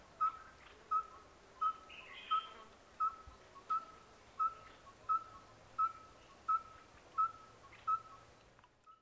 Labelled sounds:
Yellow-fronted Tinkerbird (Pogoniulus chrysoconus)
- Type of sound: song
- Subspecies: chrysoconus
- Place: M'bengué, Savanes, Ivory Coast
- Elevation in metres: 360
- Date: 2017-12-04 10:00